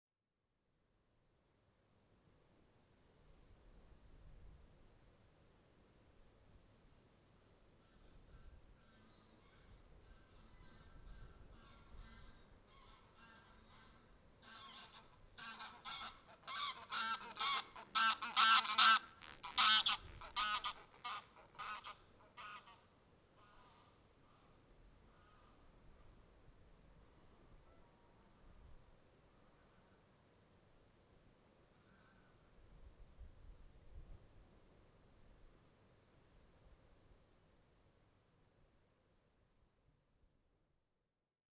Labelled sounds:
Greylag Goose (Anser anser)
- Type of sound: nocturnal flight call
- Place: Rùm, Highland Council, Scotland, United Kingdom
- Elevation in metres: 10
- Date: 2022-03-23 02:18